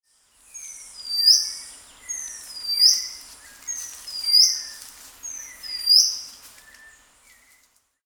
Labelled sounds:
Brazilian Laniisoma (Laniisoma elegans)
- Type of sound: canto
- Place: REGUA - Trilha Verde - Cota 1350, Brazil
- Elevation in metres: 400
- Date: 2019-11-04 15:35